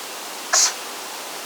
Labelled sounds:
Griffon Vulture (Gyps fulvus)
- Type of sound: call
- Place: Parque Nacional de Monfragüe (near Torrejón el Rubio), Cáceres, Extremadura, Spain
- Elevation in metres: 260
- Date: 2018-07-01 07:00